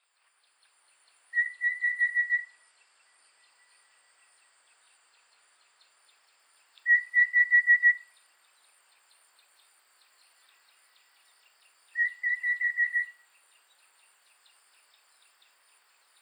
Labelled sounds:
Buff-chested Babbler (Cyanoderma ambiguum)
- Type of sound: song
- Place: Phou Phanang, Vientiane Prefecture, Laos
- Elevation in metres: 260
- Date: 2020-07-26 07:00
- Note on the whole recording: After playback of XC579173. Assumed to be this species rather than Rufous-capped Babbler in this location